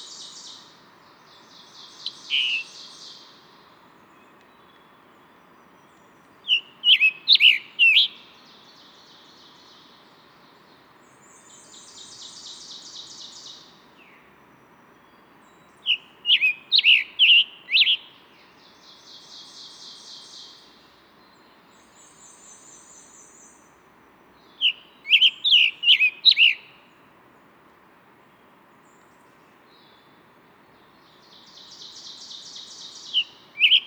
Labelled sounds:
Scarlet Tanager (Piranga olivacea)